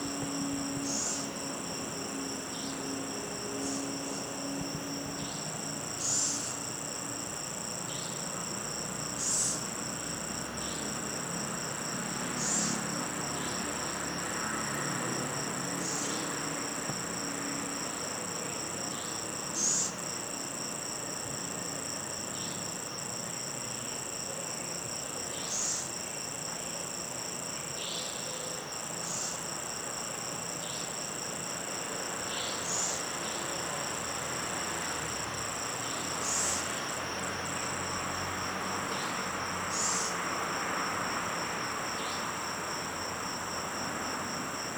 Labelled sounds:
Collared Scops Owl (Otus lettia)
- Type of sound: begging call
- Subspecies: glabripes
- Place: Taiwan (near Jiji), Nantou County, Taiwan Province, Taiwan
- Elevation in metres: 240
- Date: 2021-05-05 19:30